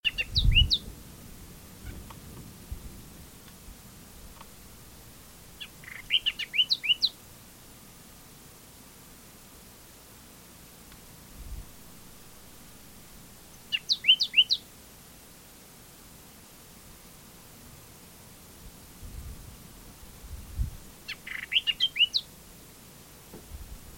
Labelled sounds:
Chestnut-vented Warbler (Curruca subcoerulea)
- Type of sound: call
- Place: Central Karoo DC, Central Karoo DC, Western Cape, South Africa
- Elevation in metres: 1000
- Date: 2015-10-15 07:00
- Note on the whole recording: Bird seen moving through Karoo thicket just prior to sunrise in the Karoo